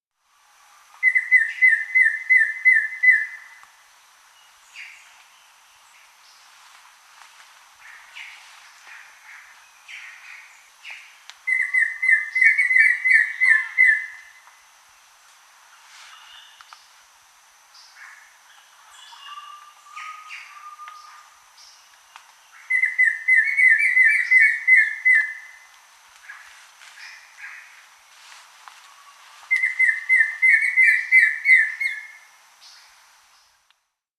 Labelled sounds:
Goeldi's Antbird (Percnostola goeldii)
- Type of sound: song
- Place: Pantiacolla Lodge, Madre de Dios, Peru
- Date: 2009-07-27 09:00
- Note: ID certainty 100%. (Archiv. tape 545 side A track 50 seq. A)